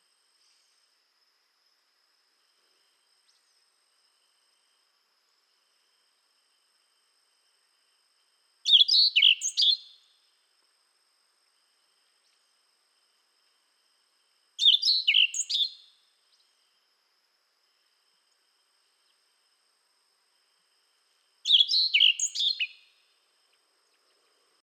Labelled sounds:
Orange-billed Nightingale-Thrush (Catharus aurantiirostris)
- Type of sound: song